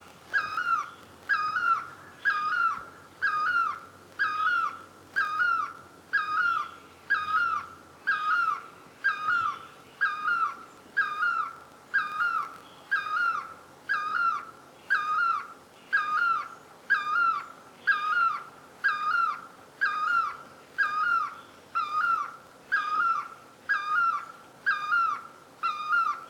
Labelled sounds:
Great Barbet (Psilopogon virens)
- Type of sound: song
- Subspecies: magnifica
- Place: Mount Pulchowki, central region, Nepal
- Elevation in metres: 1990
- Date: 1986-12-27 13:30